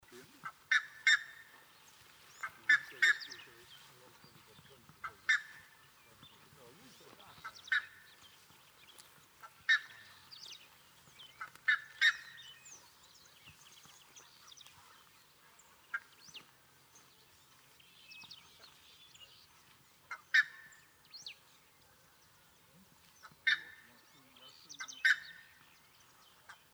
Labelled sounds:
Buff-necked Ibis (Theristicus caudatus)
- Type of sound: call
- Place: San Lorenzo, Capital, Salta, Argentina
- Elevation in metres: 1400
- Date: 2016-10-17 10:00